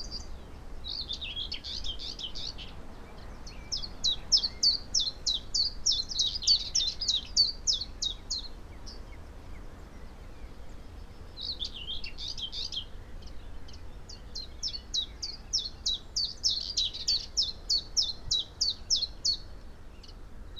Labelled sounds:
Common Chiffchaff (Phylloscopus collybita)